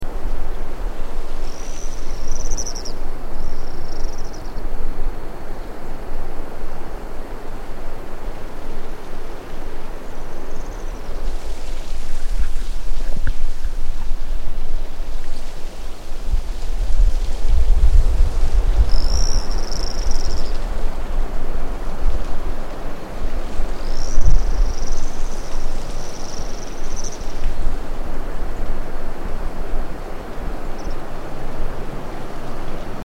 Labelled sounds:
White-tipped Swift (Aeronautes montivagus)
- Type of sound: song
- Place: 2km W Perucho near Guayllabamba river, Pichincha Province, Ecuador
- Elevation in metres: 1700
- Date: 2009-05-12 17:55
- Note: one to few individuals vocalizing near waterfall roost